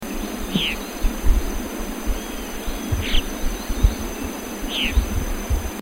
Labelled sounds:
Grey-breasted Martin (Progne chalybea)
- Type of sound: flight call
- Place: Monte Alegre, Telêmaco Borba, Paraná, Brazil
- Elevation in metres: 850
- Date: 2011-10-12 10:00
- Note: FNJV 29941 - Casa da Floresta